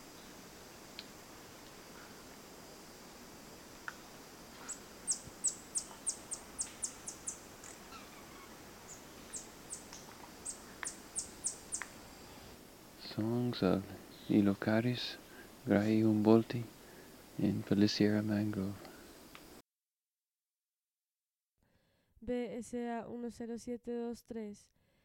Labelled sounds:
Purple-chested Hummingbird (Polyerata rosenbergi)
- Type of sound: song